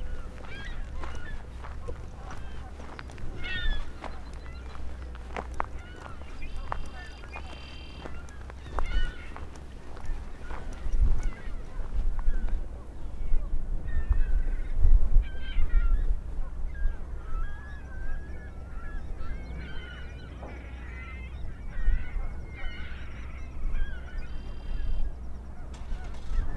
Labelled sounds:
California Gull (Larus californicus)